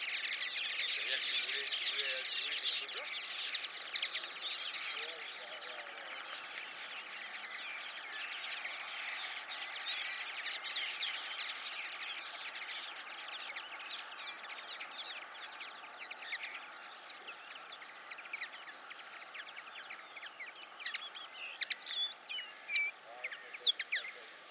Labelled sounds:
Common Linnet (Linaria cannabina)
- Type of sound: flight call